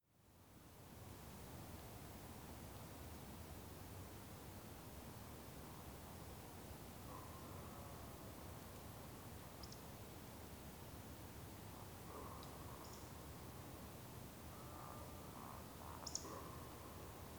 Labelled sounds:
Eurasian Woodcock (Scolopax rusticola)
- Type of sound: song
- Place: Naturpark Stromberg-Heuchelberg, Baden-Württemberg, Germany
- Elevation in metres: 300
- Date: 2021-05-23 22:07